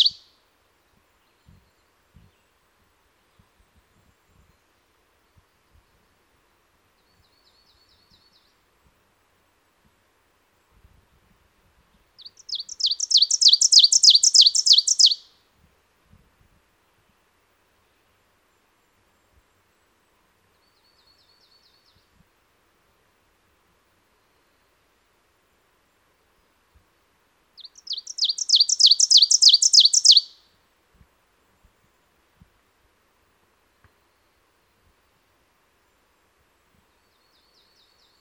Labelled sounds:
Ovenbird (Seiurus aurocapilla)
- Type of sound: song